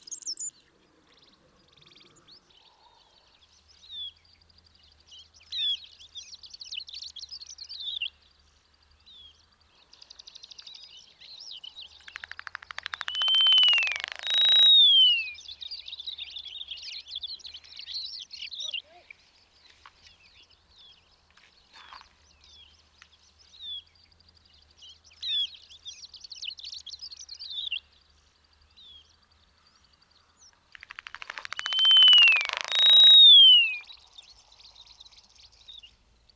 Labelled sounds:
Cape Clapper Lark (Mirafra apiata)
- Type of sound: song